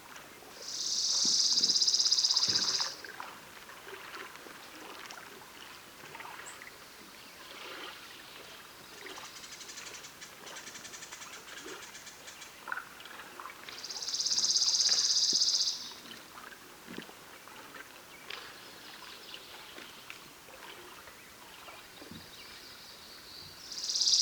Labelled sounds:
Chipping Sparrow (Spizella passerina)
- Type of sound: song
- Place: John Prince Research Forest, Canada
- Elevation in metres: 750
- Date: 2022-05-17 06:00